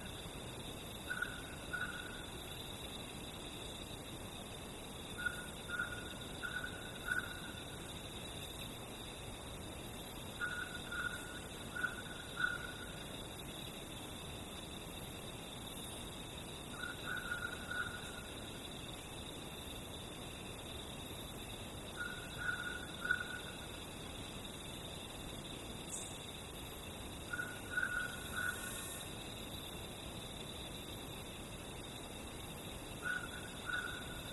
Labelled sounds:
Mountain Scops Owl (Otus spilocephalus)
- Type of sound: call